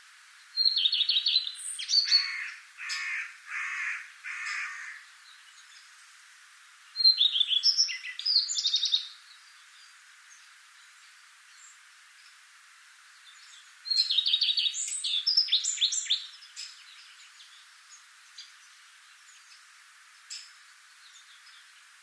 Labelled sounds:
Common Redstart (Phoenicurus phoenicurus)
- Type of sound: Song